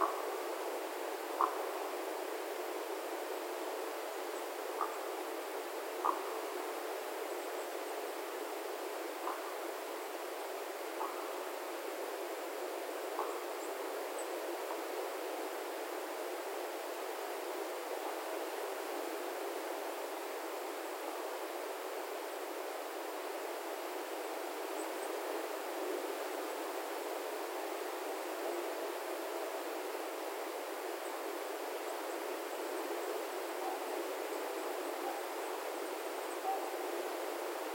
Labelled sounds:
Northern Raven (Corvus corax)
- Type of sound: flight call